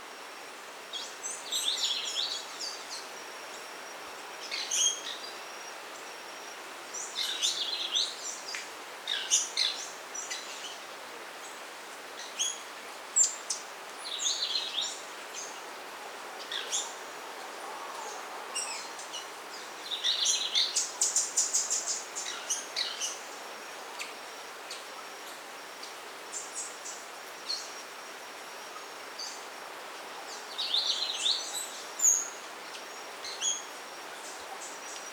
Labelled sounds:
Crested Ant Tanager (Habia cristata)
- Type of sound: call